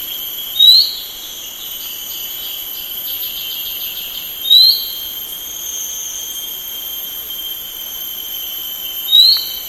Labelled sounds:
Malayan Black-capped Babbler (Pellorneum nigrocapitatum)
- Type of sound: song
- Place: Panti Bird Sanctuary, Johor, Malaysia
- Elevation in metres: 30
- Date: 2014-06-26 09:30